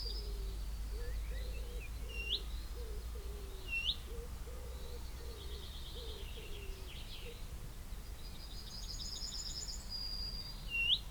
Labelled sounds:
Willow Warbler (Phylloscopus trochilus)
- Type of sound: call
- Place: Ryedale District (near West Lutton), North Yorkshire, England, United Kingdom
- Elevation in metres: 100
- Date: 2016-06-23 06:06
- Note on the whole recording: Willow warbler call ... not filtered ... open lavaliers clipped to clothes pegs fastened to branch ... recorded close to birds nest site ... background noise